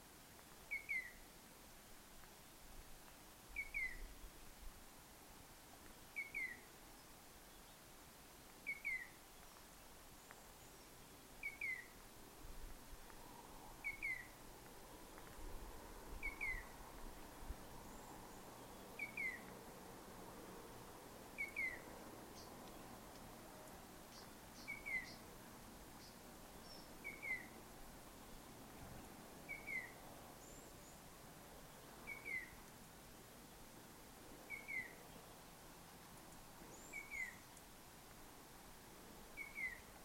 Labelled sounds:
Bolivian Antpitta (Grallaria cochabambae)
- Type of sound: song